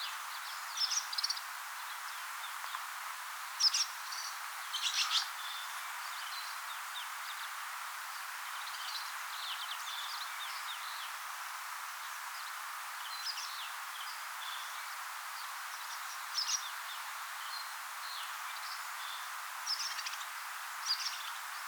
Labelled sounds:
Barn Swallow (Hirundo rustica)
- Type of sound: song
- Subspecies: tytleri
- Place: Rechka Mishiha village at Baikal Ringing Station, Tankhoy, Irkutsk, Russian Federation
- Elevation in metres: 461
- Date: 2018-05-27 07:34
- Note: Volume increase and high pass using Audacity. Inspecting possible nesting site under roof of house